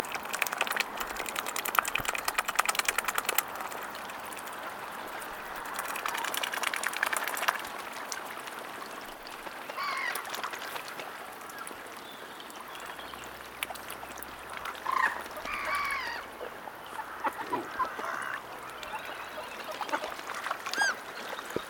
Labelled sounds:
Mute Swan (Cygnus olor)
- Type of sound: feeding sounds
- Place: Cuskinny Marsh, County Cork, Ireland
- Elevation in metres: 0
- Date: 2019-01-01 12:00